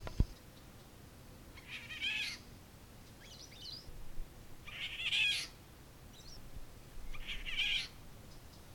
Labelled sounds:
Eurasian Golden Oriole (Oriolus oriolus)
- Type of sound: subsong
- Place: Donske, Ukraine
- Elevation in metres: 280
- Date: 2020-08-08 06:30